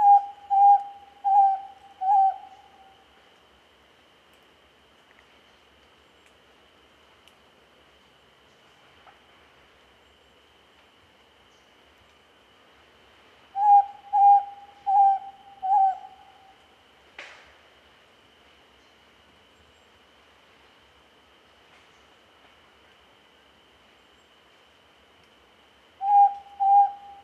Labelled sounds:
Alta Floresta Antpitta (Hylopezus whittakeri)
- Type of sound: song